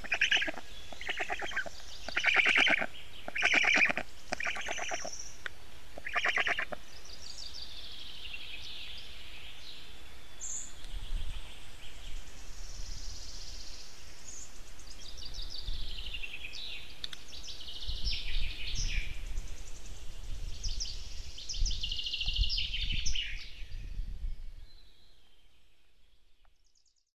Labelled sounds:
Black Stork (Ciconia nigra)